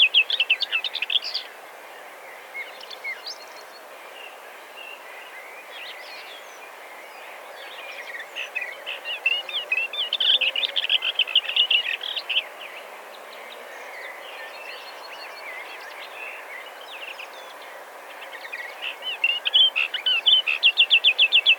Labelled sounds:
Booted Warbler (Iduna caligata)
- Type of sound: song